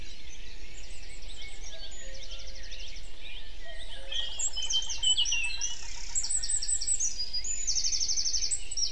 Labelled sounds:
Common Cuckoo (Cuculus canorus)
- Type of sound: call, song
- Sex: male, uncertain
- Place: Bishops Wood, near Chipnall, Shropshire/Staffordshire, England, United Kingdom
- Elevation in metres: 140
- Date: 2022-06-09 04:00
- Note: Unusual song/call variant from interaction between two cuckoos - one sex unknown (presumed male) and a second male